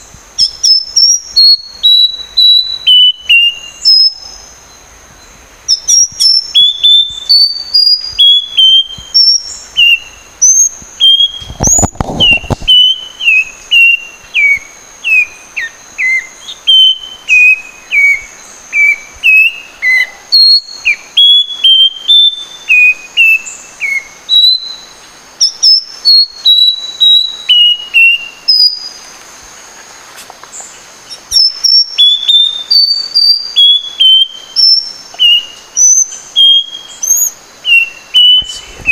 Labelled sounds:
Northern Nightingale-Wren (Microcerculus philomela)
- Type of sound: song
- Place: Arenal Observatory Lodge, Fortuna, Costa Rica
- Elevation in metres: 750
- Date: 2016-03-08 08:00
- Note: Some handling noise